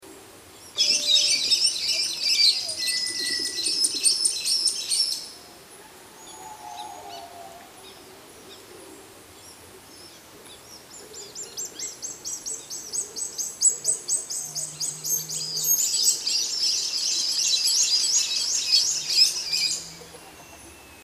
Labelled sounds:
White-collared Swift (Streptoprocne zonaris)
- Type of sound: flight call
- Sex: female, male
- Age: adult
- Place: Mindo, Pichincha, Ecuador
- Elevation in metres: 2050
- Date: 2020-02-24 09:00